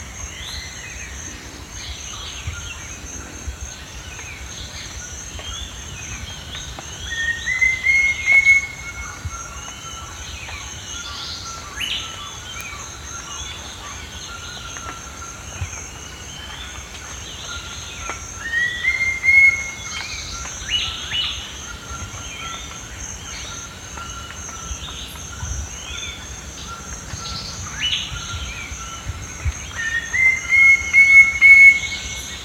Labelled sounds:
Ringed Woodpecker (Celeus torquatus)
- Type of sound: song